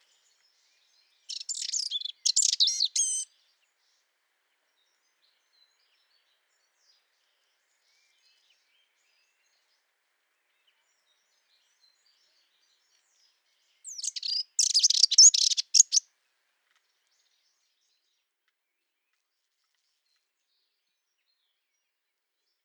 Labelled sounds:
Moltoni's Warbler (Curruca subalpina)